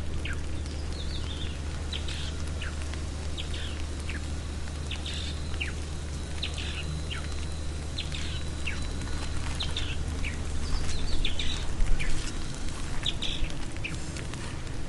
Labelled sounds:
San Cristobal Mockingbird (Mimus melanotis)
- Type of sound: song